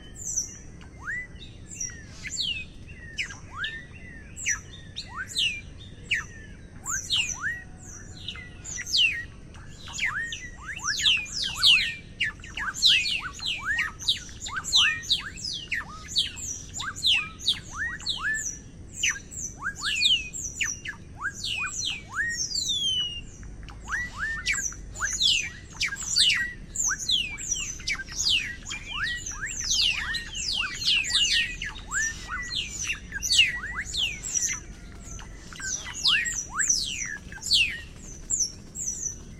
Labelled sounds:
Melodious Blackbird (Dives dives)
- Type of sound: call, song
- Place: Ejido Tlacoteno, Minatitlan, Mexico
- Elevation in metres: 30
- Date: 2016-04-19 06:30
- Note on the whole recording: wildtronics. wake up at a roost